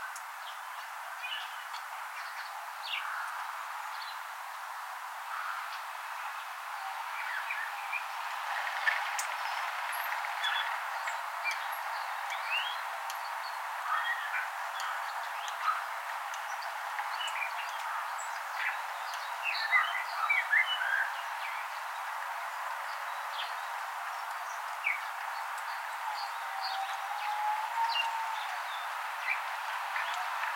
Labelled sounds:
Common Blackbird (Turdus merula)
- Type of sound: call